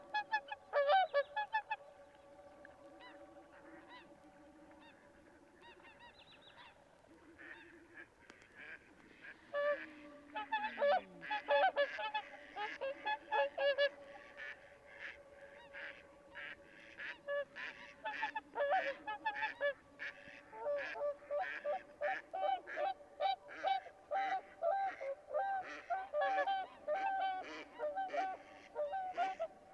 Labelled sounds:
Whooper Swan (Cygnus cygnus)
- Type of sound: call